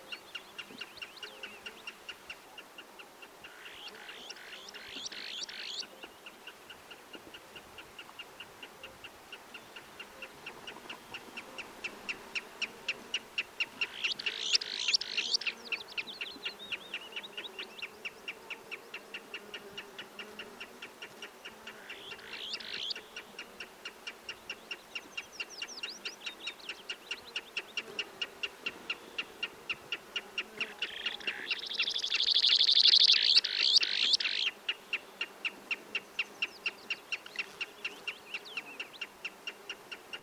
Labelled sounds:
Broad-billed Sandpiper (Calidris falcinellus)
- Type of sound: song